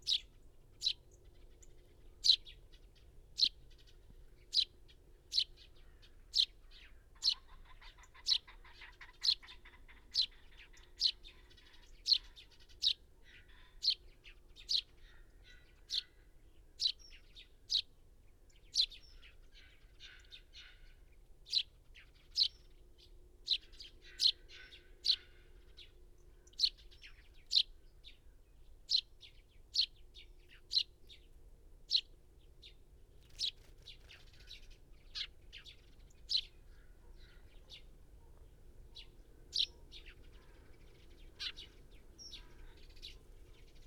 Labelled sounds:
Eurasian Tree Sparrow (Passer montanus)
- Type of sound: call